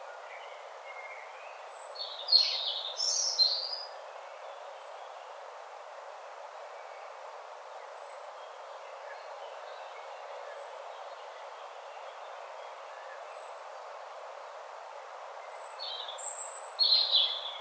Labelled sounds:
European Robin (Erithacus rubecula)
- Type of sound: song